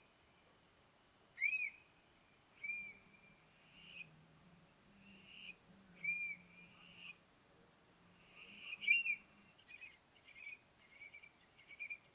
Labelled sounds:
Eurasian Stone-curlew (Burhinus oedicnemus)